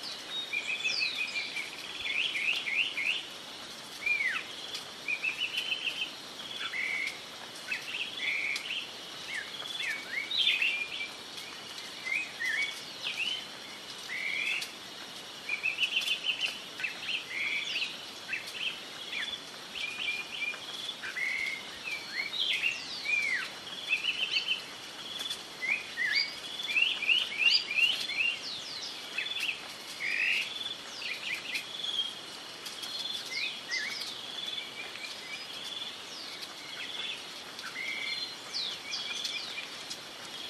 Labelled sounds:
Maranon Thrush (Turdus maranonicus)
- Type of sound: song